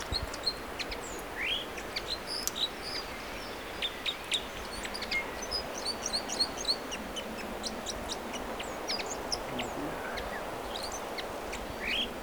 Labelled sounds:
Red Crossbill (Loxia curvirostra)
- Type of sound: call, song
- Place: Gedser village - unspecified, Denmark
- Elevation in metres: 5
- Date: 2016-06-11 14:23